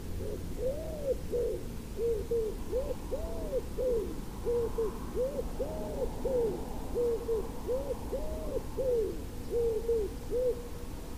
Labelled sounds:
Common Wood Pigeon (Columba palumbus)
- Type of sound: call
- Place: Bourtange, Markegenotenweg (near Bourtange), Westerwolde, Groningen, Netherlands
- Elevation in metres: 0
- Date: 2022-08-02 06:37